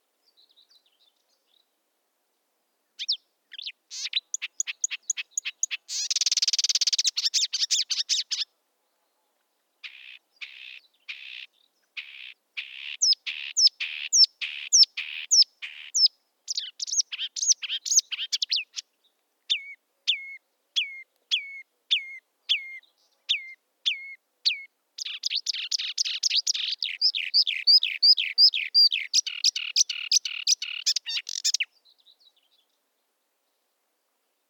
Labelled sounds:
Marsh Warbler (Acrocephalus palustris)
- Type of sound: song